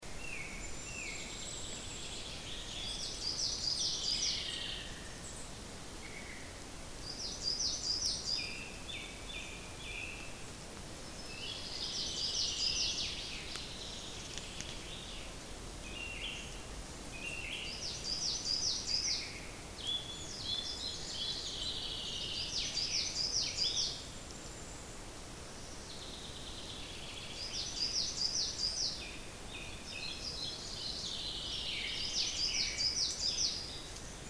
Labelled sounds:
Coal Tit (Periparus ater)
- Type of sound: song
- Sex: male
- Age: adult
- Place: Gmina Murowana Goślina (near Zielonka), Poznański, Greater Poland Voivodeship, Poland
- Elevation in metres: 120
- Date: 2022-05-19 17:00